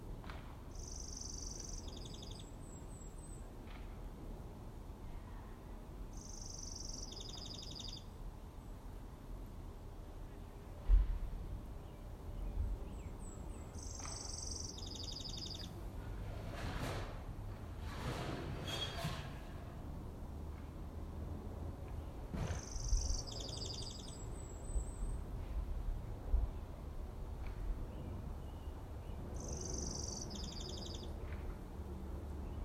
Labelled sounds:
Dark-eyed Junco (Junco hyemalis)
- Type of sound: song
- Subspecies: oregon
- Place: Seattle, King County, Washington, United States
- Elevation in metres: 100
- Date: 2019-04-21 19:00
- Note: Recording was shortened. There was about 15 s of no vocalization at the end before the bird flew off. Bird was at the top of a tree ~20 ft tall in a residential neighborhood